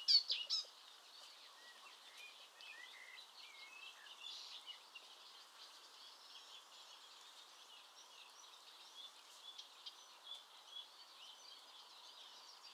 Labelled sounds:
Western Olivaceous Warbler (Iduna opaca)
- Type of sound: song